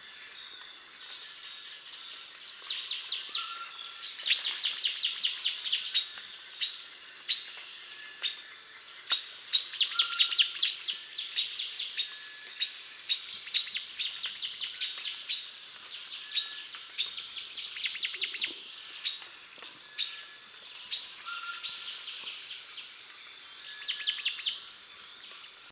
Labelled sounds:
Yellow-green Grosbeak (Caryothraustes canadensis)
- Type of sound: song